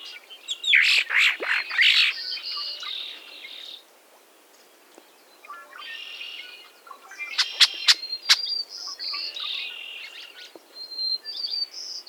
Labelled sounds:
Red-winged Blackbird (Agelaius phoeniceus)
- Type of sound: call